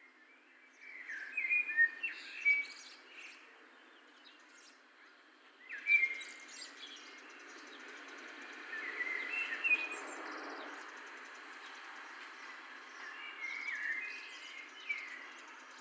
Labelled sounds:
Common Blackbird (Turdus merula)